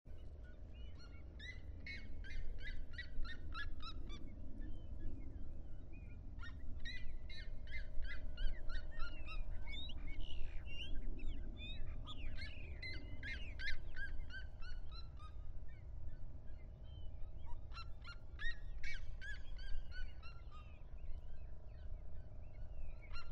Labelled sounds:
Red-legged Seriema (Cariama cristata)
- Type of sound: call
- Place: Lomas de Arena, Santa Cruz, Bolivia
- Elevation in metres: 420
- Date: 2016-09-05 10:30